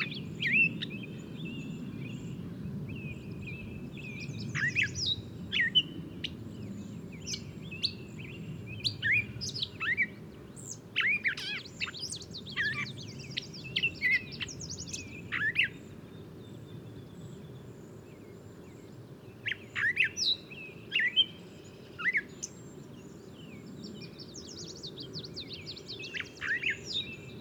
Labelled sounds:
Grey Catbird (Dumetella carolinensis)
- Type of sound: song